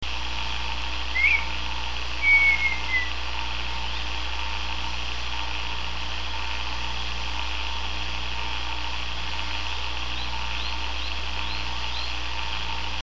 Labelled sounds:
Red-winged Tinamou (Rhynchotus rufescens)
- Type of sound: song
- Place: Praia do Gamela, Sirinhaém, Pernambuco, Brazil
- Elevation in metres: 0
- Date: 2006-07-23 12:43